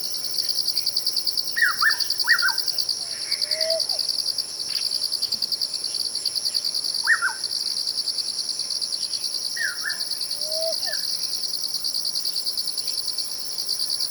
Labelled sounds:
Black-necklaced Scimitar Babbler (Erythrogenys erythrocnemis)
- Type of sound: song